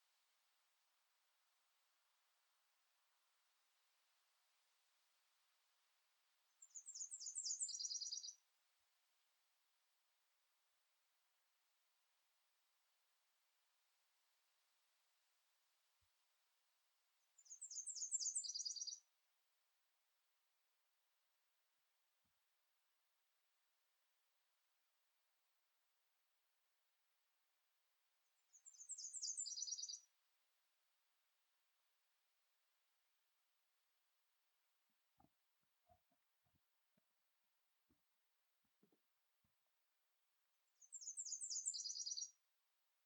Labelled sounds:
Nashville Warbler (Leiothlypis ruficapilla)
- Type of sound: song